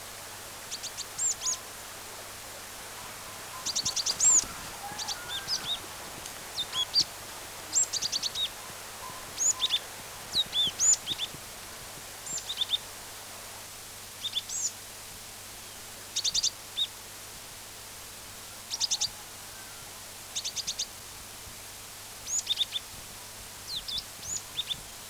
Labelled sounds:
Rufous-vented Tit (Periparus rubidiventris)
- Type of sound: call
- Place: Ghorepani, western region, Nepal
- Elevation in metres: 2900
- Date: 1987-01-07 07:50
- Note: One in bushes close to stream, on snow-covered slope above the village at 2800m